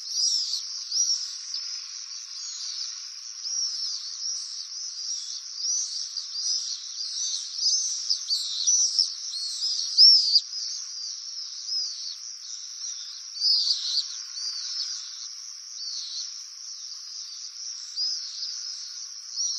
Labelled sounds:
Pallid Swift (Apus pallidus)
- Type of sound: flight call